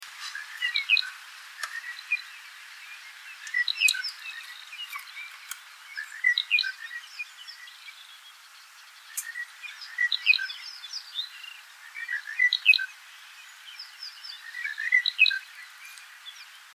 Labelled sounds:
Monotonous Lark (Mirafra passerina)
- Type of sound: song
- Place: Kruger NP, South Africa
- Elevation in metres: 280
- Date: 2019-01-04 09:07